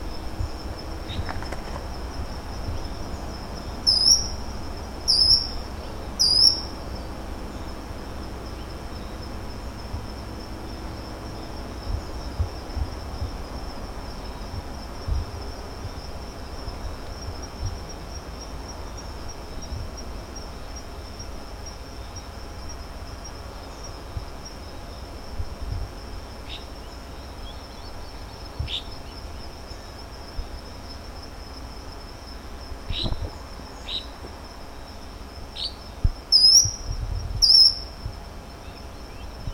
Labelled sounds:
Ochre-lored Flatbill (Tolmomyias flaviventris)
- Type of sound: song
- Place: Viana, Espírito Santo, Brazil
- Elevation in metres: 150
- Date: 2017-09-09 07:30